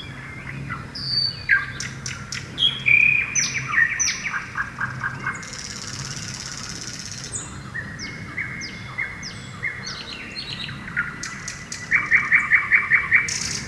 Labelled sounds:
Thrush Nightingale (Luscinia luscinia)
- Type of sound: song